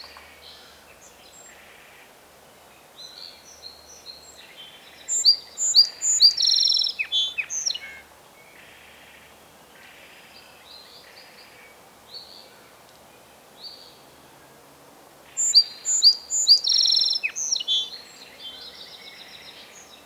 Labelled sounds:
Song Sparrow (Melospiza melodia)
- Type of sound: song